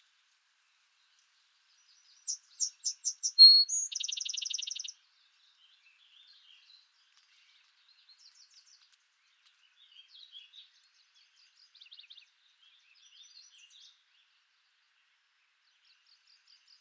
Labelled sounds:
Song Sparrow (Melospiza melodia)
- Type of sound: song